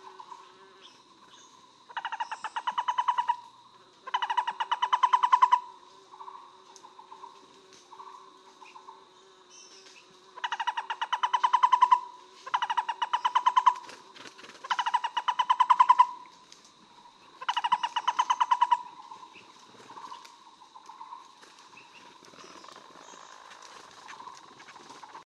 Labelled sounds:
Chinese Barbet (Psilopogon faber)
- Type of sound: song